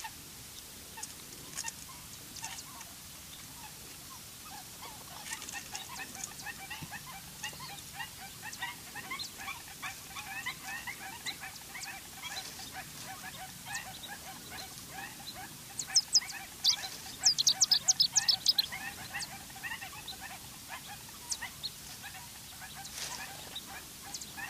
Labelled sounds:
Black-winged Stilt (Himantopus himantopus)
- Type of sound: call